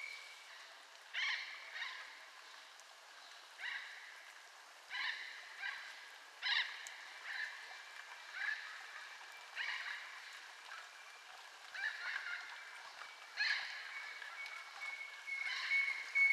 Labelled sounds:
Eared Quetzal (Euptilotis neoxenus)
- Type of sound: song